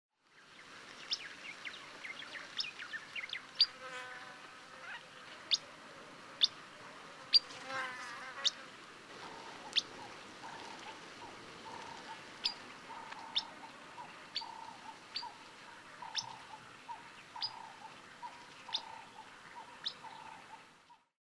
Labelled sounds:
Green-winged Pytilia (Pytilia melba)
- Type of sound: call
- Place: Bushberg Guestfarm, Namibia
- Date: 2016-11-12 17:00